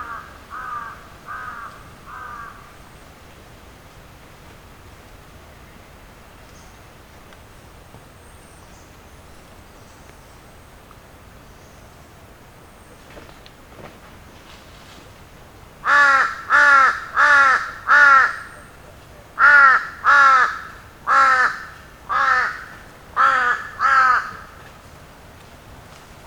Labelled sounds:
Large-billed Crow (Corvus macrorhynchos)
- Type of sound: song